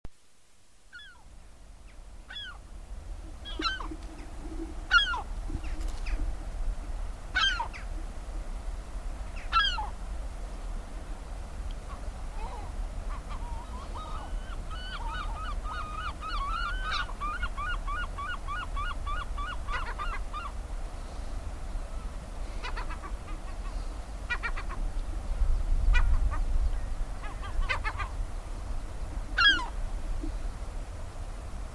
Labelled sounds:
European Herring Gull (Larus argentatus)
- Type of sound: call
- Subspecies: argenteus
- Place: Purbeck, Dorset, England, United Kingdom
- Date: 2001-06-19 19:00